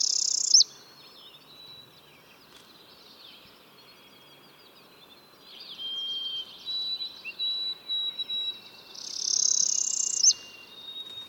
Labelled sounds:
Northern Parula (Setophaga americana)
- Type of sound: song